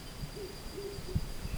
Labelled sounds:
Vanuatu Imperial Pigeon (Ducula bakeri)
- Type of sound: call
- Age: adult
- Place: Espiritu Santo (near Batouna), Sanma Province, Vanuatu
- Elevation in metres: 1000
- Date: 2021-08-24 10:27